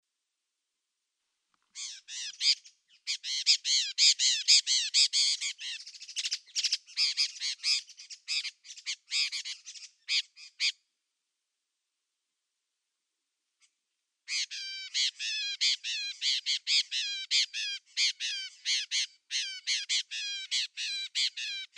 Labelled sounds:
Chinese Babax (Pterorhinus lanceolatus)
- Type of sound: call
- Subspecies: lanceolatus
- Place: Ailaoshan NNR, Puer Shi, Yunnan Sheng, China
- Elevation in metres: 2500
- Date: 2010-03-10 18:30